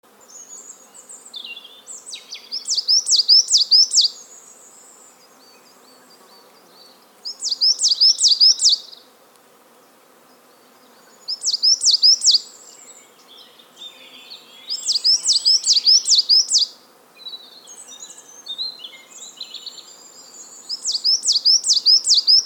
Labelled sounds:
Coal Tit (Periparus ater)
- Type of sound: song
- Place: Sierra de Segura (near El Batán), Jaén, Andalucía, Spain
- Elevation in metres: 1300
- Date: 2023-04-28